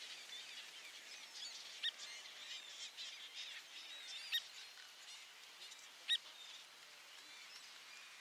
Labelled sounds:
American Oystercatcher (Haematopus palliatus)
- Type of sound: call
- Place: Pantanos de Villa playa, Lima, Peru
- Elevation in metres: 2
- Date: 2017-01-21 12:00